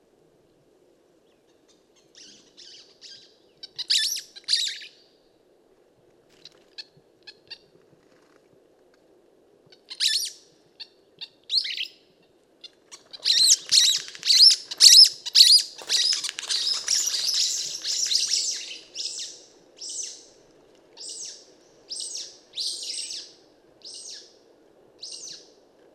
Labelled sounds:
Sulphur-bellied Flycatcher (Myiodynastes luteiventris)
- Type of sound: call